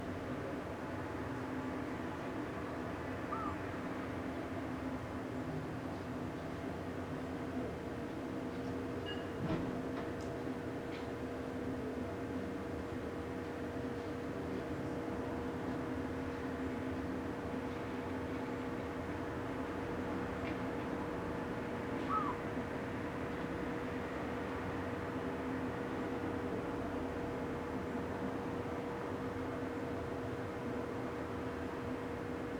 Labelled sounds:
Eurasian Bittern (Botaurus stellaris)
- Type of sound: flight call, nocturnal flight call
- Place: Castelnau-le-Lez, Hérault, Occitanie, France
- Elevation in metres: 40
- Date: 2020-04-03 21:10